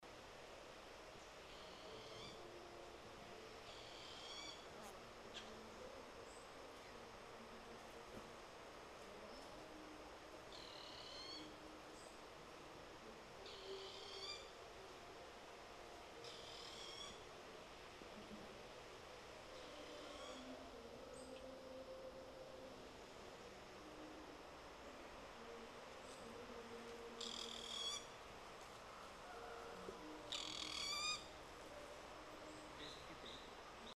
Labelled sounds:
Boat-billed Flycatcher (Megarynchus pitangua)
- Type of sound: song
- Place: Montecristo National Park, El Salvador
- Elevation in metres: 814
- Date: 2008-11-08 13:00